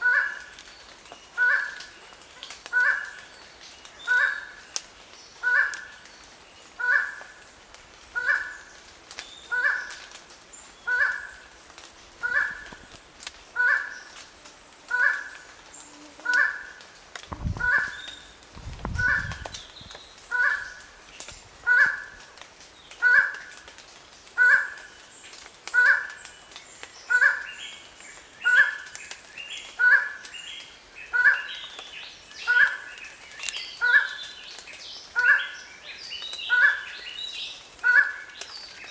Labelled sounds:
Highland Tinamou (Nothocercus bonapartei)
- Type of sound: song